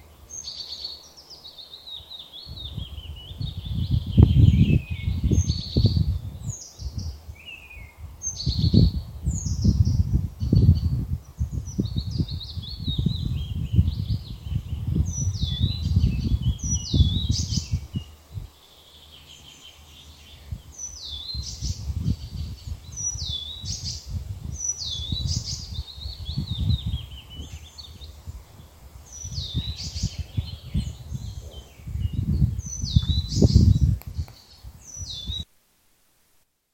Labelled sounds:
Blyth's Reed Warbler (Acrocephalus dumetorum)
- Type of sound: song